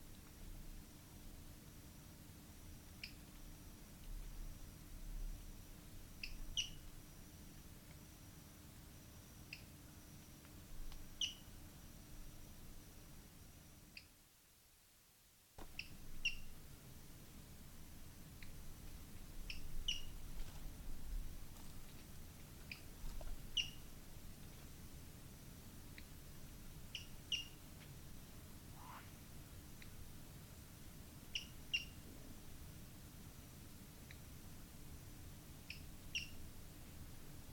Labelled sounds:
Pearly-vented Tody-Tyrant (Hemitriccus margaritaceiventer)